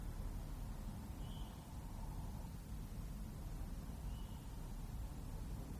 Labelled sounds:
Water Rail (Rallus aquaticus)
- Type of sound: nocturnal flight call
- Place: Region Hannover (near Uetze), Niedersachsen, Germany
- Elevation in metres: 60
- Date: 2021-06-17 02:20